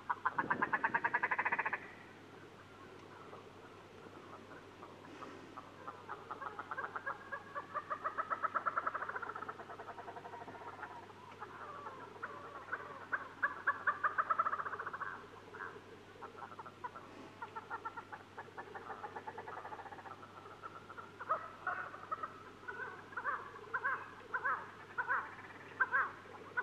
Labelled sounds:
Willow Ptarmigan (Lagopus lagopus)